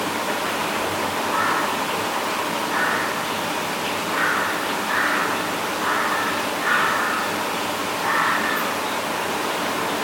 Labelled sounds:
Carrion Crow (Corvus corone)
- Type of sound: call
- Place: Prilly, Ouest lausannois, Vaud, Switzerland
- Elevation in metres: 460
- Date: 2019-08-15 00:43